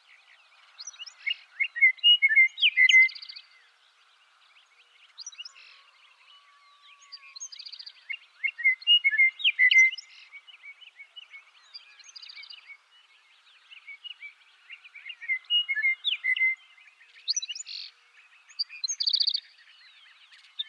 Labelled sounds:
Scott's Oriole (Icterus parisorum)
- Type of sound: dawn song